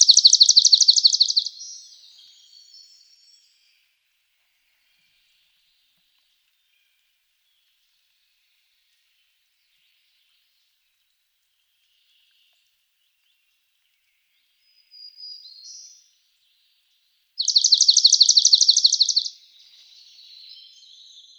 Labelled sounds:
Swamp Sparrow (Melospiza georgiana)
- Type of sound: song